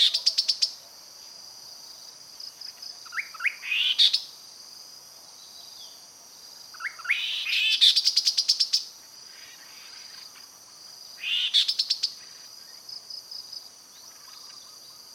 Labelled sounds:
Chestnut-capped Babbler (Timalia pileata)
- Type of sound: call